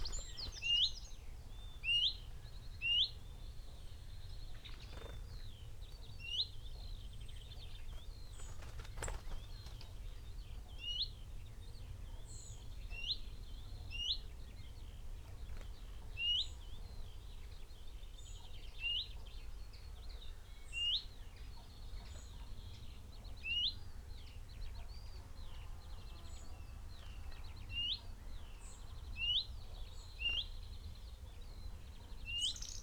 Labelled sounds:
Willow Warbler (Phylloscopus trochilus)